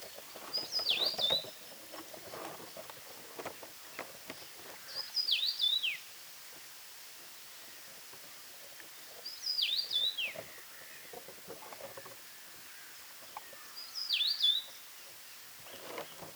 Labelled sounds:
Common Rosefinch (Carpodacus erythrinus)
- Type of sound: song